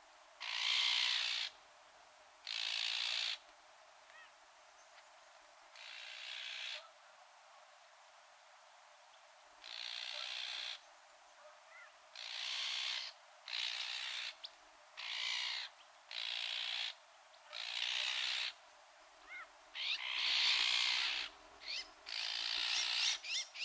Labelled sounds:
Iberian Magpie (Cyanopica cooki)
- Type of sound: call